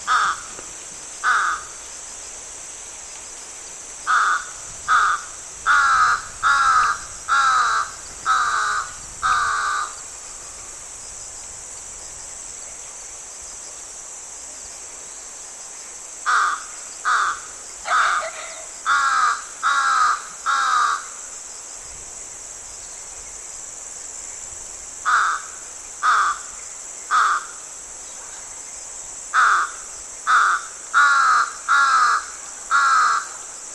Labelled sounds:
Slender-billed Crow (Corvus enca)
- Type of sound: call
- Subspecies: compilator
- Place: Paya Maga, Sarawak, Borneo, Malaysia
- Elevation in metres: 1200
- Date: 2014-10-31 16:00